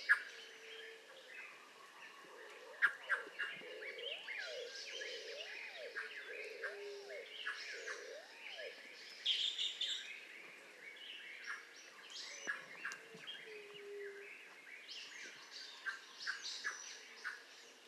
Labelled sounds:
Red-billed Pigeon (Patagioenas flavirostris)
- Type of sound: song